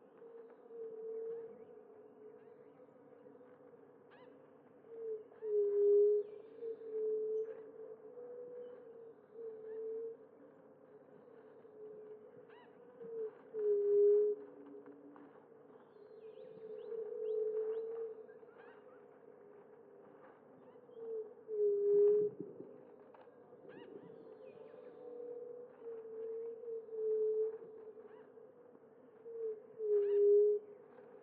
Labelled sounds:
White-tipped Dove (Leptotila verreauxi)
- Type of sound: song